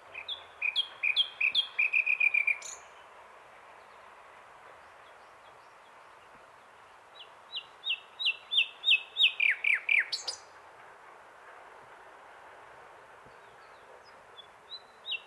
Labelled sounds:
Common Nightingale (Luscinia megarhynchos)
- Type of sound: song